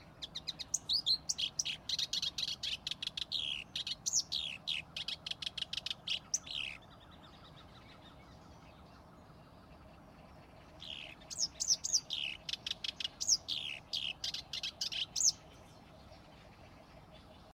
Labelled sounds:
Black-browed Reed Warbler (Acrocephalus bistrigiceps)
- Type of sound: song